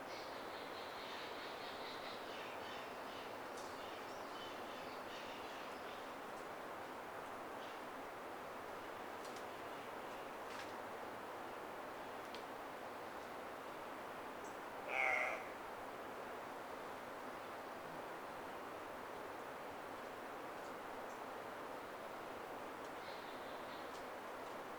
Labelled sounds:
Andean Cock-of-the-rock (Rupicola peruvianus)
- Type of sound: song